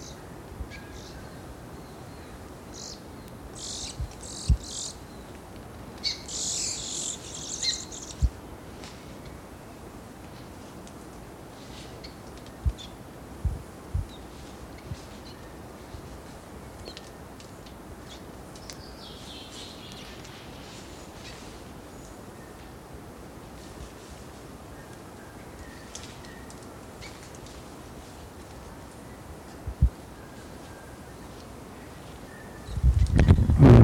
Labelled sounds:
Pipipi (Mohoua novaeseelandiae)
- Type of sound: song
- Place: Ulva I., Stewart Island, New Zealand
- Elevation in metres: 10
- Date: 2010-02-16 11:10